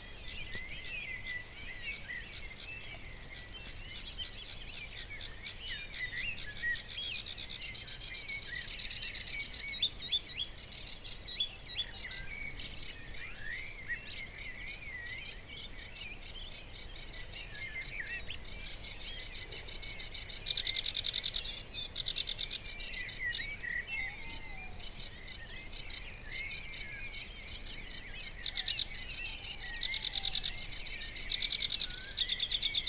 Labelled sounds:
Sedge Warbler (Acrocephalus schoenobaenus)
- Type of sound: song